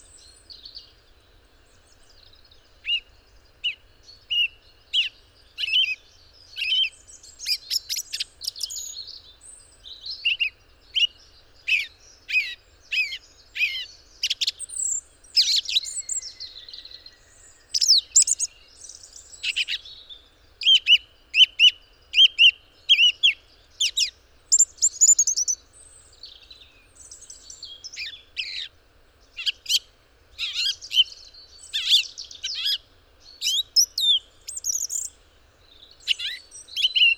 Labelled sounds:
Song Thrush (Turdus philomelos)